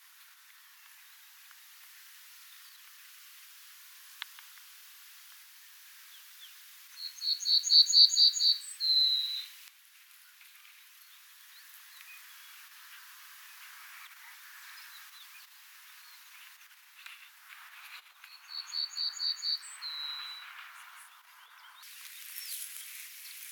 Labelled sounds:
Pine Bunting (Emberiza leucocephalos)
- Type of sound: song